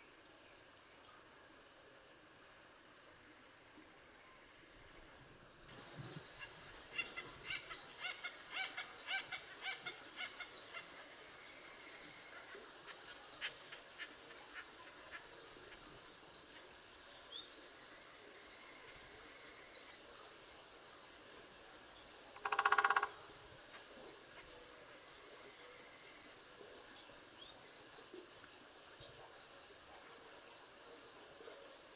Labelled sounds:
Acorn Woodpecker (Melanerpes formicivorus)
- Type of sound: call, drumming
- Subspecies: formicivorus
- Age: adult
- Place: Portal, Arizona, United States
- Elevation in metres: 1400
- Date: 2022-04-29 05:31
- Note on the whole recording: interval shortened at 2:09; three birds, seem recently to be a new or re-forming clan (one perhaps caught by a Gray Hawk recently; since then things have seemed unsettled); top of a dead cypress, one drumming quietly, then a louder drum on a small, 1 cm side stem, then drumming from a nearby cottonwood; sex unknown (straight overhead), then flying upstream, continuing to drum; shortened at 2:09, now from a telephone pole, a female drumming; quality variable, A- C, best after 2:09; interval shortened at 3:07, now in a cottonwood, a female drumming from the end of a broken off 10 cm cottonwood limb; shortened at 3:32, sex uncertain drumming on a telephone pole than the same three moved to two more distant cottonwoods with shorter, quieter drums; shortened at 5:44, now just two birds, sex uncertain from below, both drumming, though primarily one, from dead side limbs of a tall Arizona Cypress; interval shortened at 6:42, same birds, annotation undecipherable